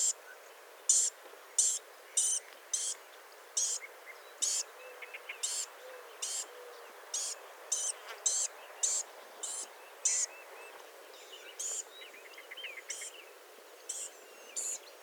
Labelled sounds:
Blue-grey Gnatcatcher (Polioptila caerulea)
- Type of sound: begging call